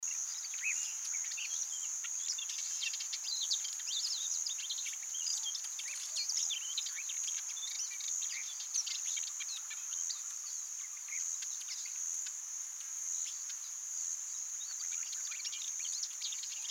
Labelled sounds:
Eastern Olivaceous Warbler (Iduna pallida)
- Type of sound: song
- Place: Jazan, Saudi Arabia
- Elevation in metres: 160
- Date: 2014-01-22 17:30